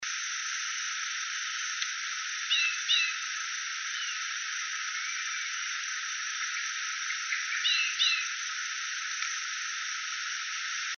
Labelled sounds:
Velvet-fronted Euphonia (Euphonia concinna)
- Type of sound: song, subsong
- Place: Pava Negra Nature Reserve - Florencia, Caquetá., Colombia
- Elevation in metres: 1400
- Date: 2021-03-01 17:00